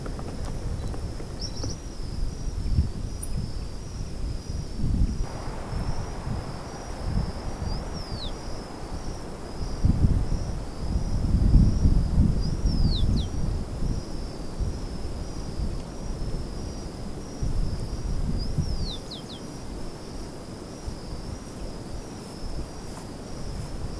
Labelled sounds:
Rufous-collared Sparrow (Zonotrichia capensis)
- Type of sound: song
- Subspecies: costaricensis
- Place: Durika Foothills, Costa Rica
- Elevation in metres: 1400
- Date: 2020-03-07 17:00